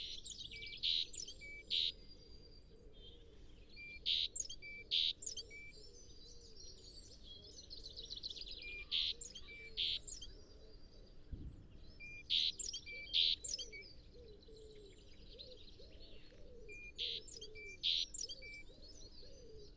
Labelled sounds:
Great Tit (Parus major)
- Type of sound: call
- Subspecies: newtoni
- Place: Ryedale District (near Helperthorpe), North Yorkshire, England, United Kingdom
- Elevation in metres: 80
- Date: 2018-03-20 05:22